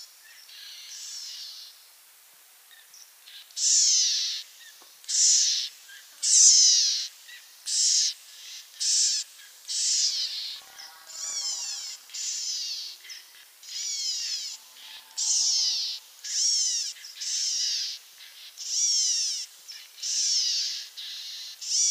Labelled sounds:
California Gnatcatcher (Polioptila californica)
- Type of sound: call